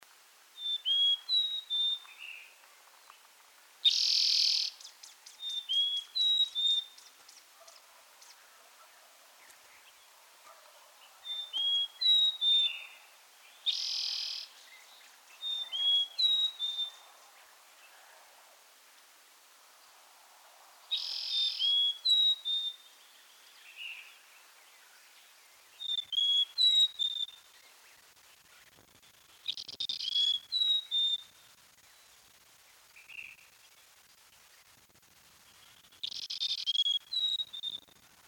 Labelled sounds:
Mountain Chickadee (Poecile gambeli)
- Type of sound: song
- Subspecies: baileyae
- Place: Middle Peak, San Diego, California, United States
- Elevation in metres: 1500
- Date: 2000-04-16